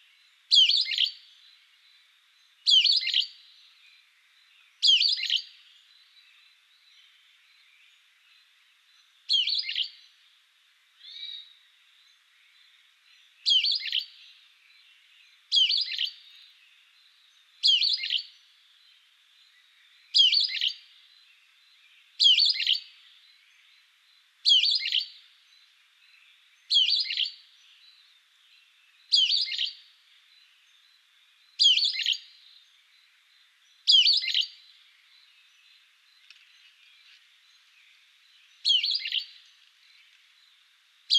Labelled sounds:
Sulphur-bellied Flycatcher (Myiodynastes luteiventris)
- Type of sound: dawn song